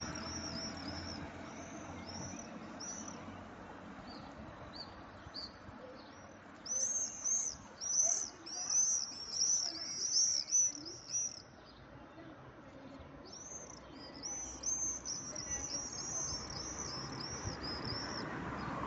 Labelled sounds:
Common Swift (Apus apus)
- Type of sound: flight call
- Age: adult
- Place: Verdun (near Chartres), Eure-et-Loir, Centre-Val de Loire, France
- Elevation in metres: 140
- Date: 2021-04-17 17:27